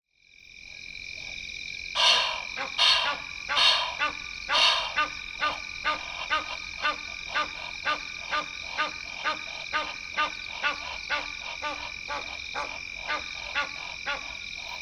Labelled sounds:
Egyptian Goose (Alopochen aegyptiaca)
- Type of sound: call
- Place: Manyeleti Game Reserve, South Africa
- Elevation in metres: 360
- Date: 2023-08-31 22:00